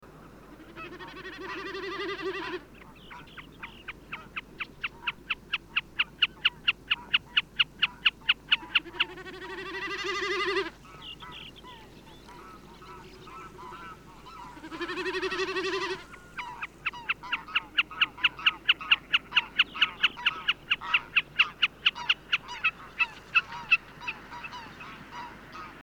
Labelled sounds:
Common Snipe (Gallinago gallinago)
- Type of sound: winnowing sound
- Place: Stöng, Mývatn, Iceland
- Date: 2011-05-30 18:34